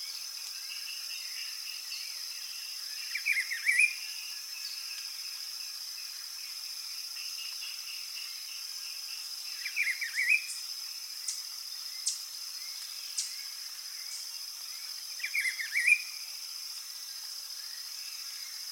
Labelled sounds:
Rufous-browed Peppershrike (Cyclarhis gujanensis)
- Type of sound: song